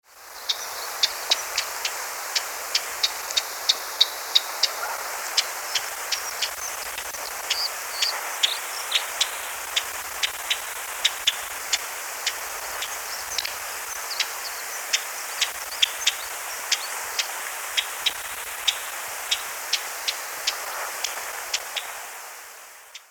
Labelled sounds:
Sulphur-bellied Warbler (Phylloscopus griseolus)
- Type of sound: call
- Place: Almaty, Kazakhstan
- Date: 2001-05-19